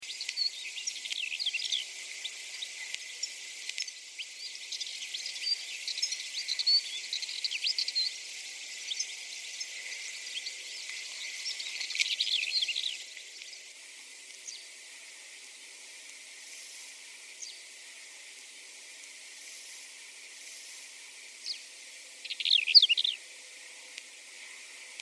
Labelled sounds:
Western Black-eared Wheatear (Oenanthe hispanica)
- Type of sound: song
- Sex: male
- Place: Fitou, Aude, Languedoc-Roussillon, France
- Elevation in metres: 140
- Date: 2015-05-03 10:30